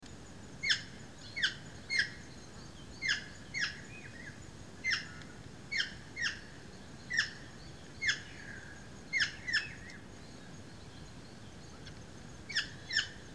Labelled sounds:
Plush-crested Jay (Cyanocorax chrysops)
- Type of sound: call
- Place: Reserva Natural Estricta “La Loca”, Santa Fe, Argentina
- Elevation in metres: 60
- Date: 2006-10-09 09:30